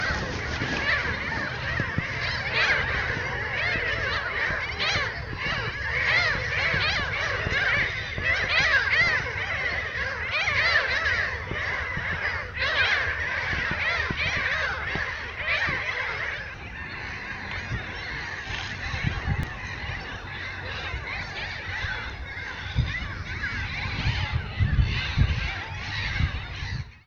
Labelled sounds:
Mediterranean Gull (Ichthyaetus melanocephalus)
- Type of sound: call
- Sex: female, male
- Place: Rosolina, Provincia di Rovigo, Veneto, Italy
- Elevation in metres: 0
- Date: 2019-04-27 16:30